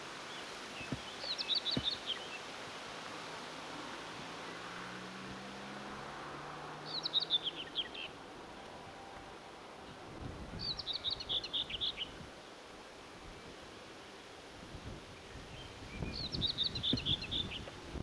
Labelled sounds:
Common Whitethroat (Curruca communis)
- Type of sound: song
- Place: Gmina Bestwina (near Janowice), Powiat bielski, Śląskie, Poland
- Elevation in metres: 320
- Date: 2022-05-20 08:00